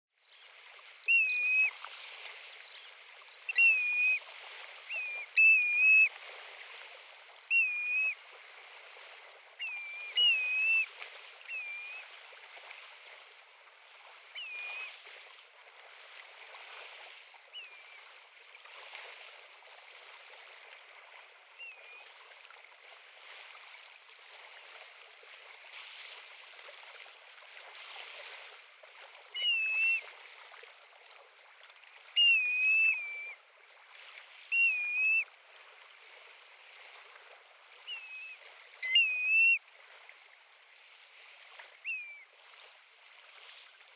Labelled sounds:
Grey Plover (Pluvialis squatarola)
- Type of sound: flight call
- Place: Salton Sea rock wall, Calipatria, Imperial Co, California, United States
- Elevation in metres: -70
- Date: 2012-03-12 13:12
- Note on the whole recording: birds flying over water